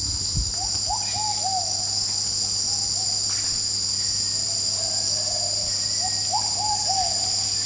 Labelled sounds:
Ruddy Pigeon (Patagioenas subvinacea)
- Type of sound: song
- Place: Cocha Cashu Biological Station, Manu National Park, Peru
- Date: 2001-09-23
- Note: series of songs at nat rate; went silent in response to playback. Habitat: Evergreen lowland forest, Flood plain forest. Ref: CC9A576